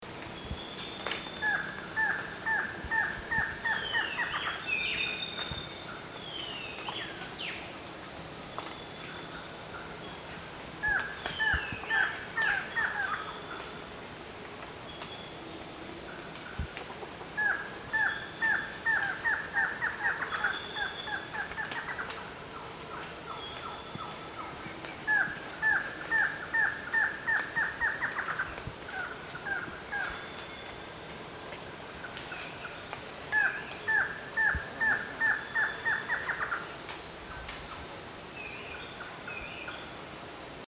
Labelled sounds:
Northern Slaty Antshrike (Thamnophilus punctatus)
- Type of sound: song
- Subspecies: punctatus
- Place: Itacoatiara, Itacoatiara, Amazonas, Brazil
- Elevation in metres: 20
- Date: 2019-06-05 07:00